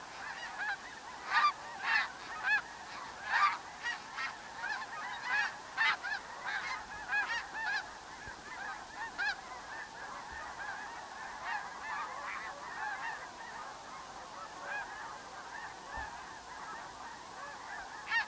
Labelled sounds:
Snow Goose (Anser caerulescens)
- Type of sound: call